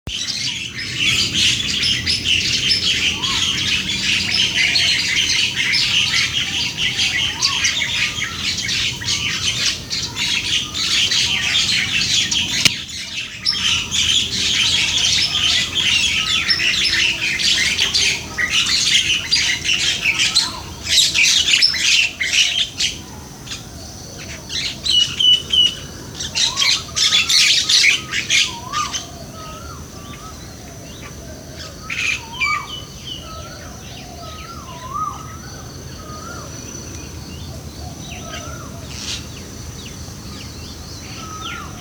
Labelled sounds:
Great Myna (Acridotheres grandis)
- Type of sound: call
- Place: Tambon Sai Ma, Amphoe Mueang Nonthaburi, Chang Wat Nonthaburi, Thailand
- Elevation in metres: 10
- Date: 2018-01-19 08:30